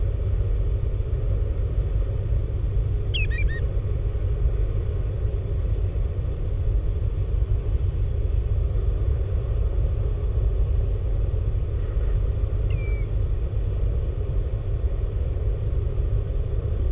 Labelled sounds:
Common Redshank (Tringa totanus)
- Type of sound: nocturnal flight call
- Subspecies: totanus
- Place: Devesa de L'Albufera, Valencia, Spain
- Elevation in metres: 0
- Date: 2022-07-23 03:30